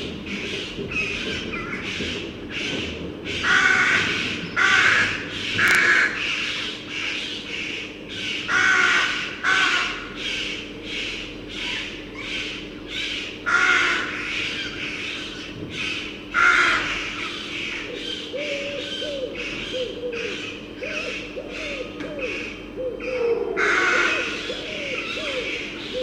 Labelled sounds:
Rook (Corvus frugilegus)